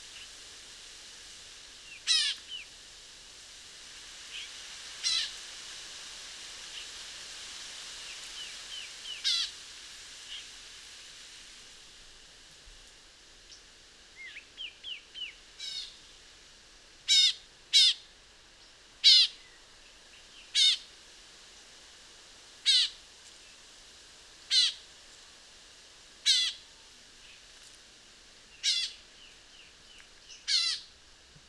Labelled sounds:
Grey Catbird (Dumetella carolinensis)
- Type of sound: alarm call